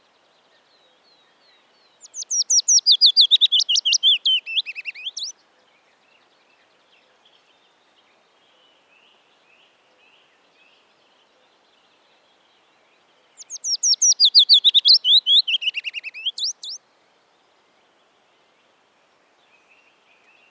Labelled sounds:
Willow Warbler (Phylloscopus trochilus)
- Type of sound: song